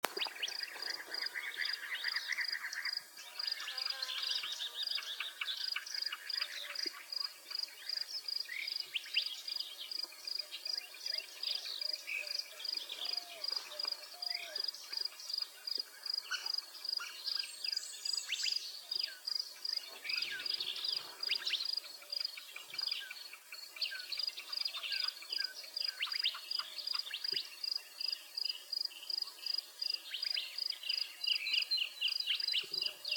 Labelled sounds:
Curve-billed Thrasher (Toxostoma curvirostre)
- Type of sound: call, song
- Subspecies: celsum
- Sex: male
- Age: adult
- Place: Bald Knob, Cochise County, Arizona, United States
- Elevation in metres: 1300
- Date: 2023-07-21 05:59
- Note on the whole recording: in response to playback; very faint calls, so faint it is hard to see the second note in a couple of them; interval shortened at 0:50 for song, also in response to playback, probably the same bird (same area), along the wash at the NW corner of Bald Knob's BLM land; presumably one of the same bird(s) as the several recorded here yesterday evening; Chiricahua celsum call type